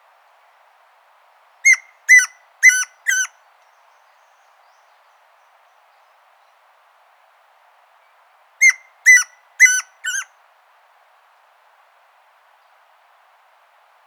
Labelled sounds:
Tawny Antpitta (Grallaria quitensis)
- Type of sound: song
- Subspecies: quitensis
- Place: Provincia de Napo, Ecuador
- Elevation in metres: 3700
- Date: 2017-09-13 10:30